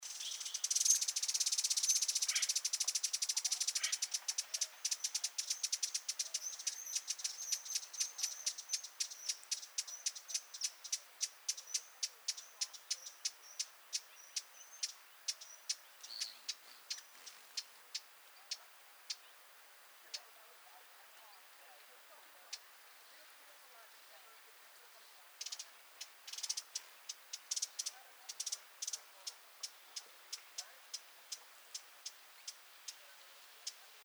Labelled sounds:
Broad-billed Hummingbird (Cynanthus latirostris)
- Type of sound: call, extended rattle
- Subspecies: magicus
- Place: Portal, Arizona, United States
- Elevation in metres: 1400
- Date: 2012-08-05 17:36